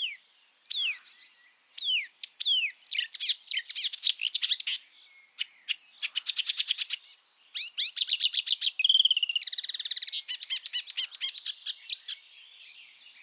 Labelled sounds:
Marsh Warbler (Acrocephalus palustris)
- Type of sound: song